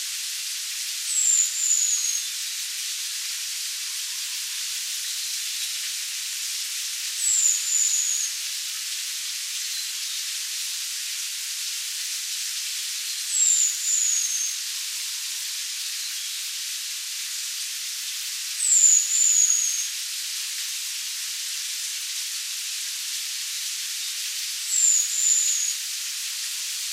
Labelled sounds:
Sri Lanka Whistling Thrush (Myophonus blighi)
- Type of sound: call